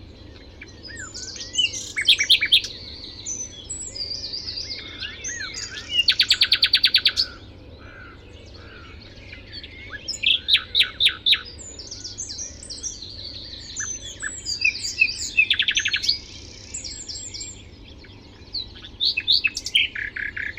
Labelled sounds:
Common Nightingale (Luscinia megarhynchos)
- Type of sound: song